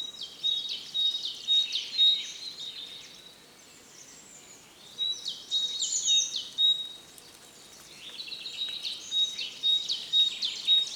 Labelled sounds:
Great Tit (Parus major)
- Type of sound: song